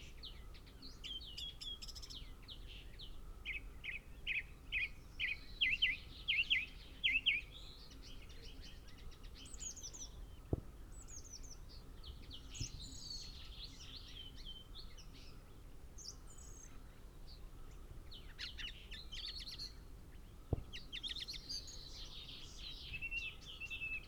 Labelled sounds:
Song Thrush (Turdus philomelos)
- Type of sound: song